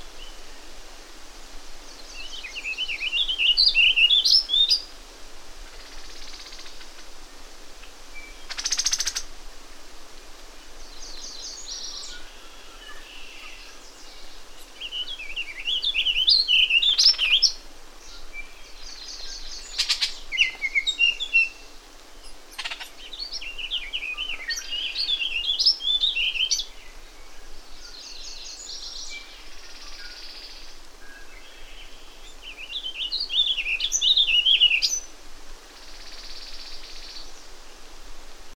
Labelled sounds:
Warbling Vireo (Vireo gilvus)
- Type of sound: song